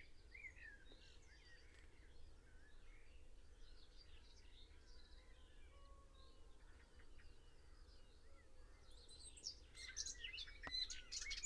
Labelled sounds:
Eurasian Blackcap (Sylvia atricapilla)